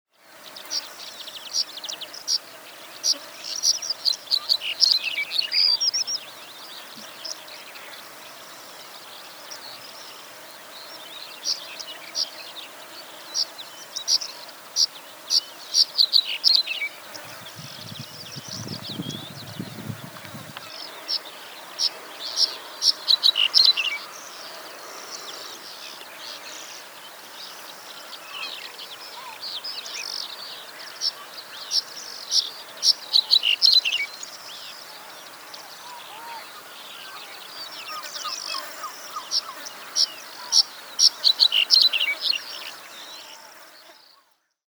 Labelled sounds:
Black-headed Bunting (Emberiza melanocephala)
- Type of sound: song
- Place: Podgorica, Gradska opština Tuzi, Podgorica, Montenegro
- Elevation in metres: 70
- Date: 2016-06-07 08:30